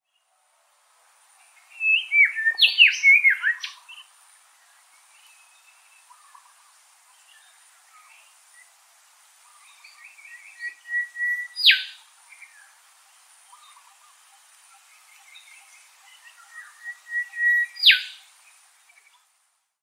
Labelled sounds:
Mangrove Whistler (Pachycephala cinerea)
- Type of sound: call, song
- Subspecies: cinerea
- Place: Selangor, Kuala Selangor Nature Park, Malaysia
- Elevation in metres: 10
- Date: 2021-03-06 09:30